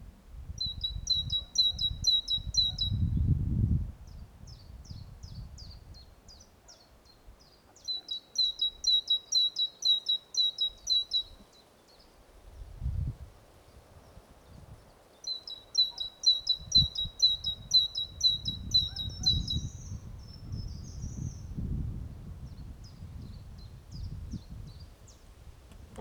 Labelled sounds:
Great Tit (Parus major)
- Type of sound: song
- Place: Conceição de Tavira, Tavira, Faro, Portugal
- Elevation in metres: 90
- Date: 2019-03-02 14:45